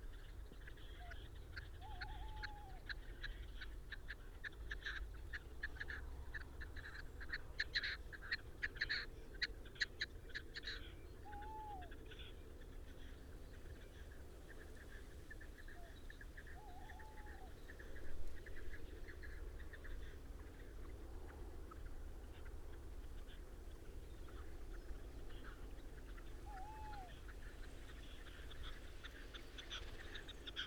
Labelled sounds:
Red-legged Partridge (Alectoris rufa)